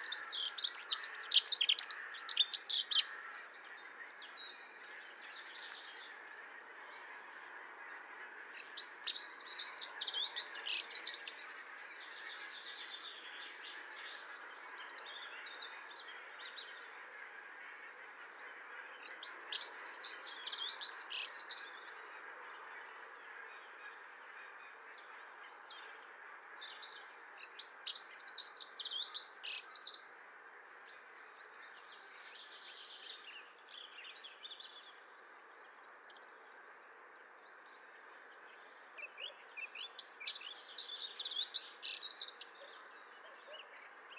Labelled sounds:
Dunnock (Prunella modularis)
- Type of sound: song